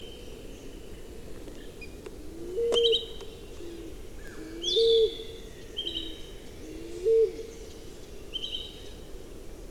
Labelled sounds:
Scaled Pigeon (Patagioenas speciosa)
- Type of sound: song
- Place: Bonampak, Chiapas, Mexico
- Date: 2003-04-09 10:00
- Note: ID certainty 100%. (Archiv. tape 163 side A track 23 seq. B)